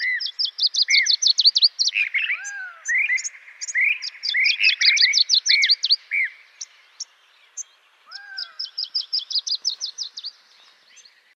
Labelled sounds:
Lucy's Warbler (Leiothlypis luciae)